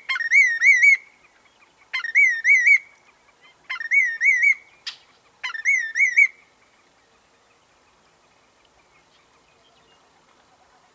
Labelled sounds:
Willet (Tringa semipalmata)
- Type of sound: song